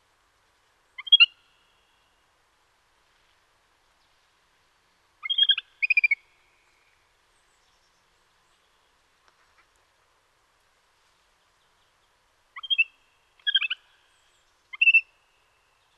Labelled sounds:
Little Grebe (Tachybaptus ruficollis)
- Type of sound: alarm call